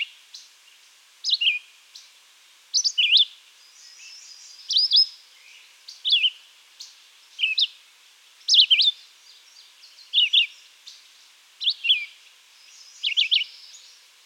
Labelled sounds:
Red-eyed Vireo (Vireo olivaceus)
- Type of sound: song